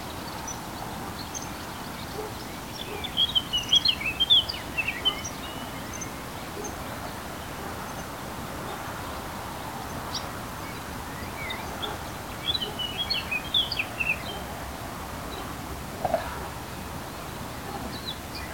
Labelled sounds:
Eurasian Blackcap (Sylvia atricapilla)
- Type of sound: song